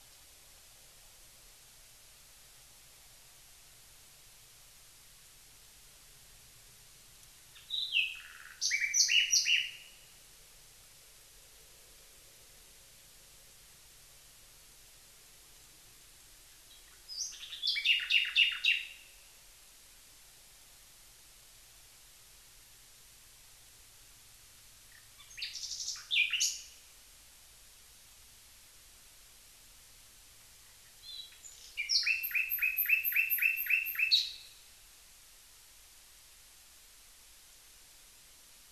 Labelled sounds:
Common Nightingale (Luscinia megarhynchos)
- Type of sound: song